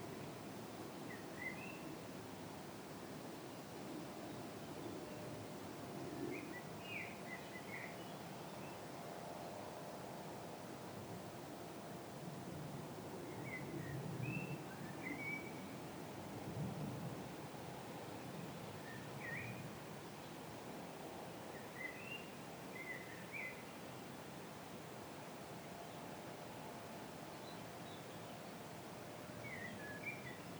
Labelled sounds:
Common Blackbird (Turdus merula)
- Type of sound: song